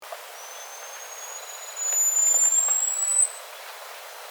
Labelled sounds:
Orange-breasted Fruiteater (Pipreola jucunda)
- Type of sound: song
- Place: Colombia Reserva Natural Cerro El Ingles, Valle del Cauca, Colombia
- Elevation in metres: 1800
- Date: 2008-07-30 08:55